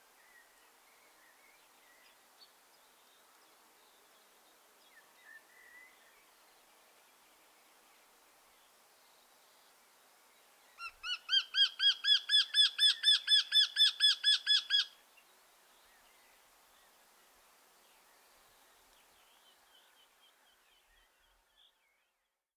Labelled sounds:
Eurasian Wryneck (Jynx torquilla)
- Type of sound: song